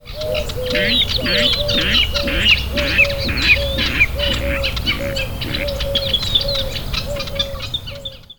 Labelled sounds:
Water Rail (Rallus aquaticus)
- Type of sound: call
- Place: Sultan Marshes, Kayseri, Turkey
- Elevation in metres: 70
- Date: 2008-05-27 07:00